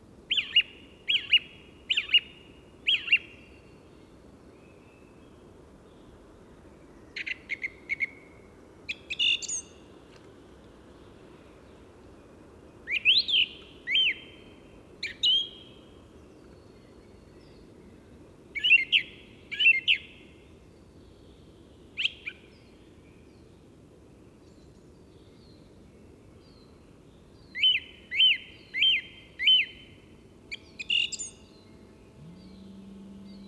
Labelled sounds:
Song Thrush (Turdus philomelos)
- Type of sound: song